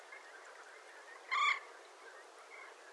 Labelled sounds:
Common Moorhen (Gallinula chloropus)
- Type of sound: call
- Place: Arrondissement de Caen (near Saint-Pierre-du-Jonquet), Calvados, Normandy, France
- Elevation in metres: 0
- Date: 2024-04-08 04:25